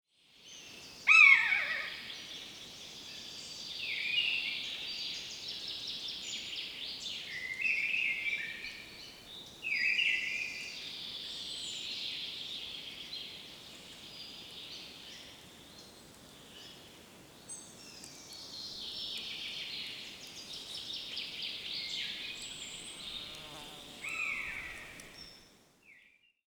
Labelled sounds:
Common Buzzard (Buteo buteo)
- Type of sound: flight call
- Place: Osii, Irshavs'kyi district, Zakarpattia Oblast, Ukraine
- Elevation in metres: 1000
- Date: 2023-05-06 10:10